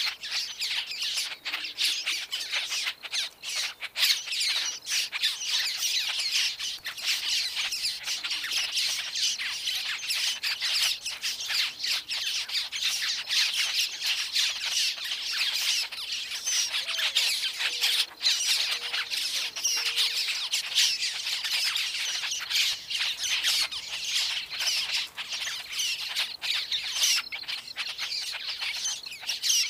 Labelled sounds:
Tricolored Blackbird (Agelaius tricolor)